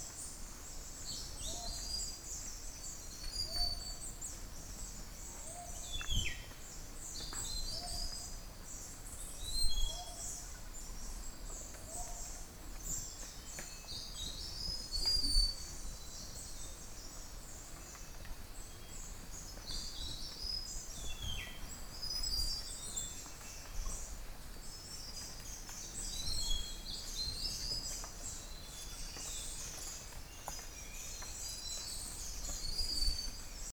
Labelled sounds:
Mountain Tailorbird (Phyllergates cucullatus)
- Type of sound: song